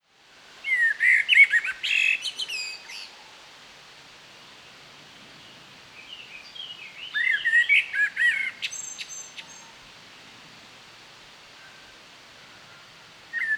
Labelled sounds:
Common Blackbird (Turdus merula)
- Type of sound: song
- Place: Cordes-sur-Ciel, Tarn, Occitanie, France
- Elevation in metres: 200
- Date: 2017-05-20 20:00